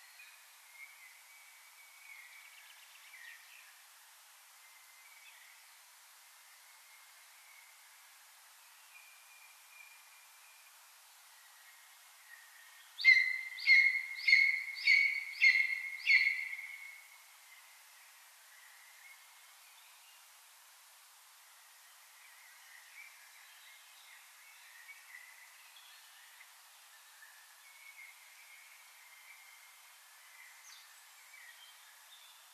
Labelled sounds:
Lesser Spotted Eagle (Clanga pomarina)
- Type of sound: call